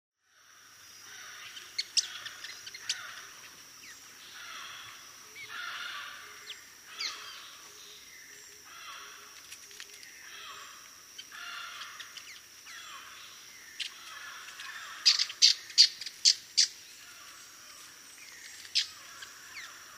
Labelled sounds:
Orinoco Softtail (Thripophaga cherriei)
- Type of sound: call
- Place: Matraca trail, Inirida, Guainia, Colombia
- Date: 2021-11-21 06:00